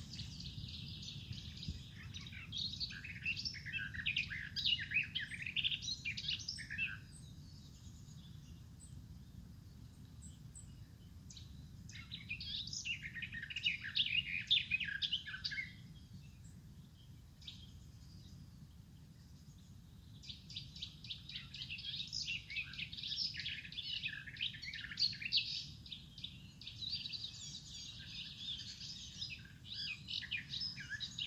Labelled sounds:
Garden Warbler (Sylvia borin)
- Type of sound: song